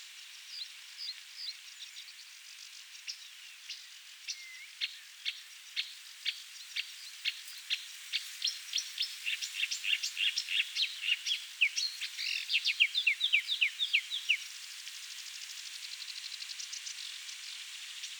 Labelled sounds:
Marsh Warbler (Acrocephalus palustris)
- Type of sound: song